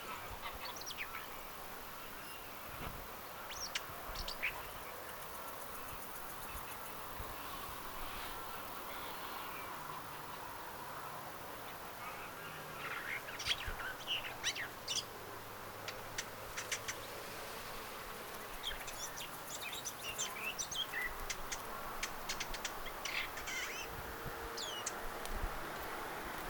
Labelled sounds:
Red-backed Shrike (Lanius collurio)
- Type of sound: song